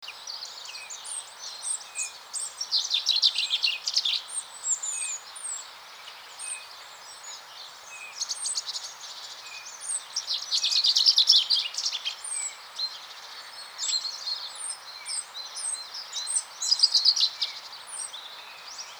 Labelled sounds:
Common Chaffinch (Fringilla coelebs)
- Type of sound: song
- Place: Szczecin, Western Pomerania, Poland
- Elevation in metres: 60
- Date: 2018-03-12 07:30